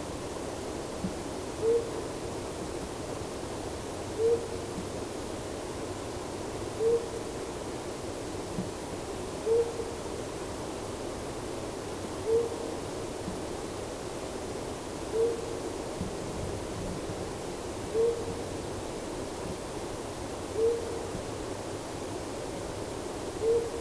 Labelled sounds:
Flammulated Owl (Psiloscops flammeolus)
- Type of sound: call